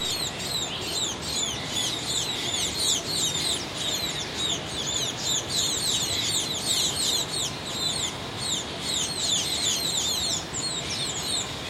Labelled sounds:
Scaly-breasted Munia (Lonchura punctulata)
- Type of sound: begging call
- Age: juvenile
- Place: Bogor Botanical Gardens, Bogor, West Java, Indonesia
- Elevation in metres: 280
- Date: 2015-03-11 07:30
- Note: 4 juveniles begging for food